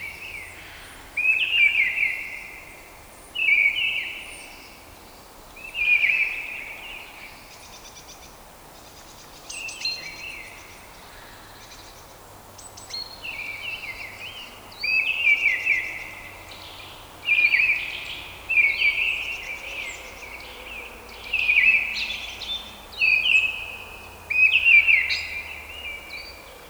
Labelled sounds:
Mistle Thrush (Turdus viscivorus)
- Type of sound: song